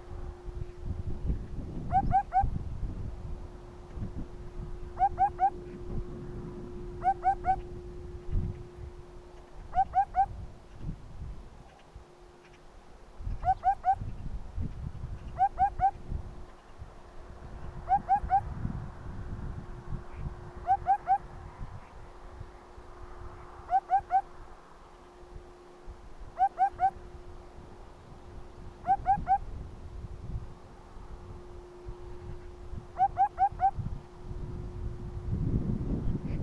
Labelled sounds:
Eurasian Hoopoe (Upupa epops)
- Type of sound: call